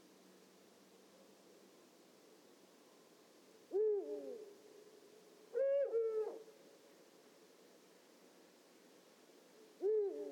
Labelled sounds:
Eurasian Eagle-Owl (Bubo bubo)
- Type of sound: song